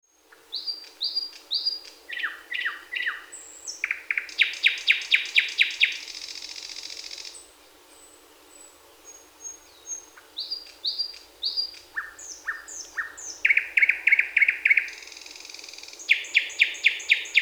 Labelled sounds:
Thrush Nightingale (Luscinia luscinia)
- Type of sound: song
- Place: Hornborgasjön, Västra Götalands län, Sweden
- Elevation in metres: 120
- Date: 1966-06-14 00:00